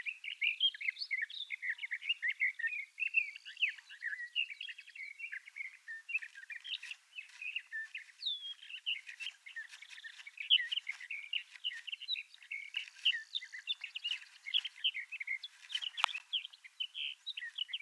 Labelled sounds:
Sage Thrasher (Oreoscoptes montanus)
- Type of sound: song